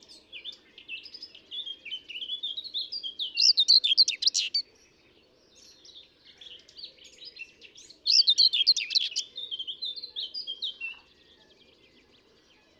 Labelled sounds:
Common Whitethroat (Curruca communis)
- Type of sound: song